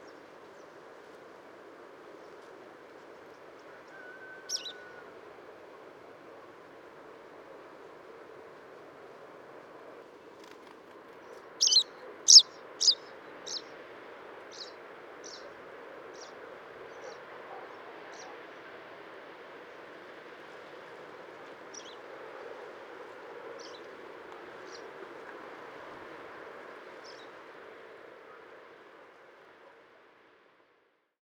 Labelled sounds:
Berthelot's Pipit (Anthus berthelotii)
- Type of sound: call